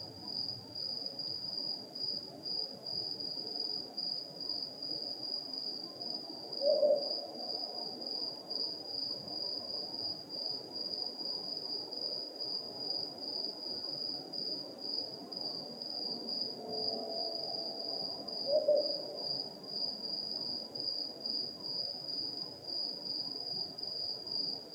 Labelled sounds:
Himalayan Owl (Strix nivicolum)